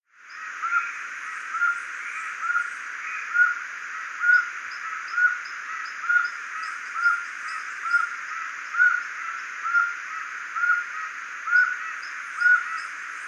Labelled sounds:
Chestnut-tipped Toucanet (Aulacorhynchus derbianus)
- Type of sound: song
- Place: San Pedro area, Cuzco, Peru
- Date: 2009-07-30 09:00
- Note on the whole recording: ID certainty 100%. (Archiv. tape 547 side A track 8 seq. A)